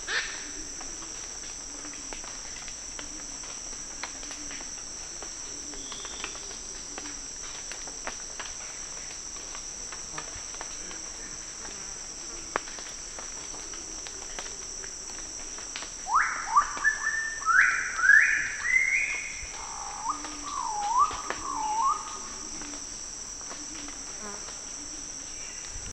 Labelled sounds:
Pale-billed Sicklebill (Drepanornis bruijnii)
- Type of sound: song